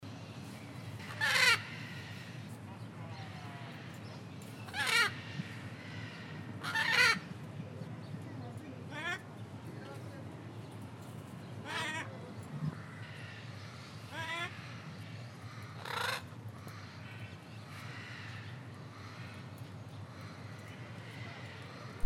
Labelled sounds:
Lear's Macaw (Anodorhynchus leari)
- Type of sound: call
- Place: Zoologico de Buenos Aires, Argentina
- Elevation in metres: 10
- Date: 2010-06-15 10:59
- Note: One bird in cage with macaws of others species (A. macao, A. chloroptera). The recording have only A. leari voices. Wild population estimated in 250-500 birds (BLI 2010)